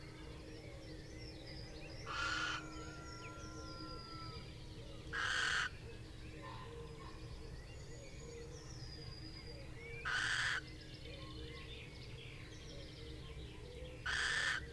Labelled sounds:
Little Owl (Athene noctua)
- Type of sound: call
- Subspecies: vidalii
- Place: Ryedale District, (near Helperthorpe), North Yorkshire, England, United Kingdom
- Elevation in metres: 70
- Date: 2019-04-22 05:17
- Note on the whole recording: Little owl call ... not filtered ... pre-amped mics in SASS ... background noise ... recorded close to little owl nest site ... taken from extended recording